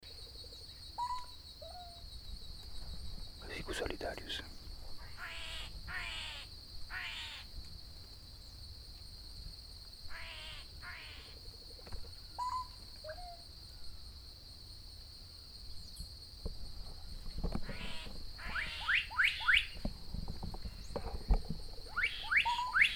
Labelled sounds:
Solitary Cacique (Cacicus solitarius)
- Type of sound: song
- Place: Establecimiento Los Picazos, Tres Marias, Formosa, Argentina
- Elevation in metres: 60
- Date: 2011-08-07 07:00